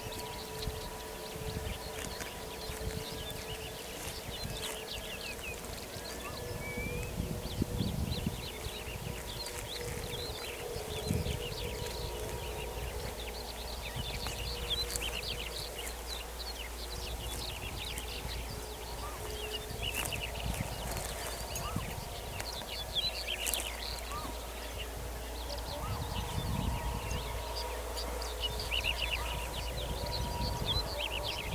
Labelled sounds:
Red-headed Bunting (Emberiza bruniceps)
- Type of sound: song